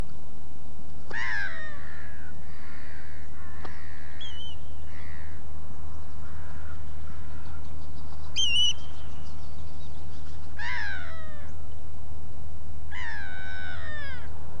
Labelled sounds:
Grey Plover (Pluvialis squatarola)
- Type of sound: flight call
- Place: Ballyvoge, Cork, County Cork, Ireland
- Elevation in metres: 50
- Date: 2021-10-11 07:30